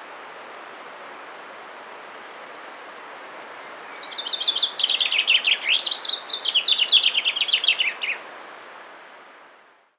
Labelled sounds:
Common Chaffinch (Fringilla coelebs)
- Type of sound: song